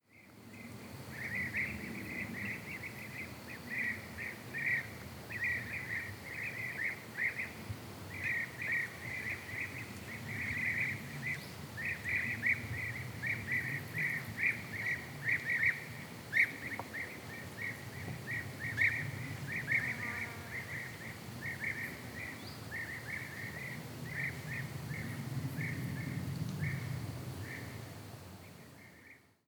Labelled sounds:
European Bee-eater (Merops apiaster)
- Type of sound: call, flight call
- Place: Naturpark Stromberg-Heuchelberg, Baden-Württemberg, Germany
- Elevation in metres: 400
- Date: 2019-08-30 16:28
- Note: Unknown number of Bee-eaters in flight over forest, migrating south. High-pass filter 75 Hz 48 dB, 400 Hz 6 dB